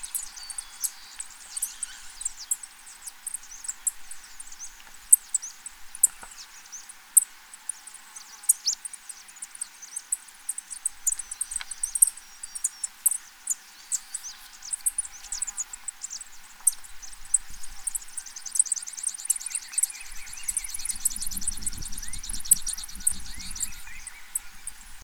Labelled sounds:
Grassland Yellow Finch (Sicalis luteola)